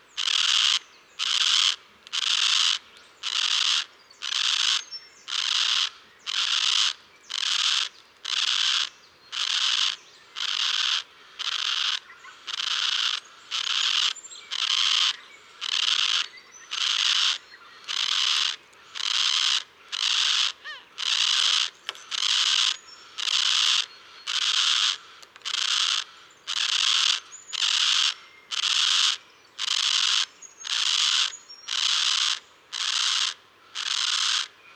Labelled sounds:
Yellow-tailed Black Cockatoo (Zanda funerea)
- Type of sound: call